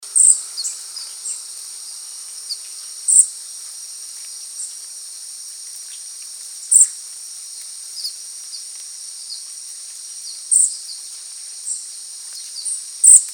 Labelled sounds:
Orange-bellied Flowerpecker (Dicaeum trigonostigma)
- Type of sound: call, trill
- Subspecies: cinereigulare
- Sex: male
- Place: Near waterfall trail, Samar National Park, Eastern Visayas, Philippines
- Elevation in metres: 190
- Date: 2020-02-21 08:29